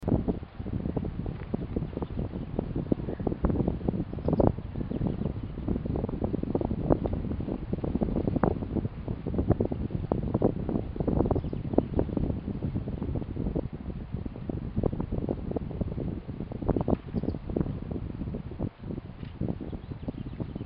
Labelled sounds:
Red-flanked Bluetail (Tarsiger cyanurus)
- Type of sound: subsong
- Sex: male
- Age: adult
- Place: Umeå Municipality, Västerbottens län, Sweden
- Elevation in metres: 20
- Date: 2020-04-05 13:40
- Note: The typical melody of the song from a bluetail but in a very silent volume. Heard during short pauses while foraging and the bird is only about 10 metres away